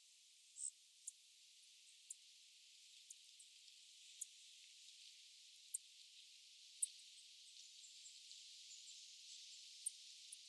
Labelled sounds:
Savannah Sparrow (Passerculus sandwichensis)